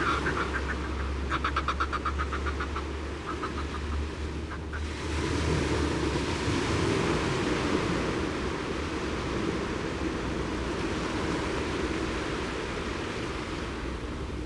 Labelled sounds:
Northern Fulmar (Fulmarus glacialis)
- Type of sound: call